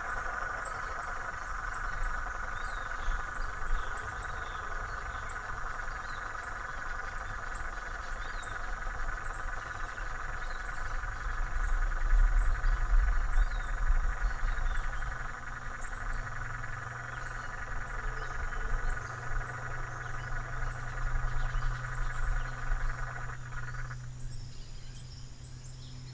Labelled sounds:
Greater Ani (Crotophaga major)
- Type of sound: song